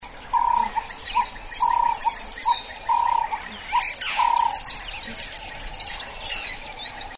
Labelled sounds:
Meyer's Parrot (Poicephalus meyeri)
- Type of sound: call
- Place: Mashatu Game Reserve, Botswana
- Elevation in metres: 588
- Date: 2009-02-18 07:50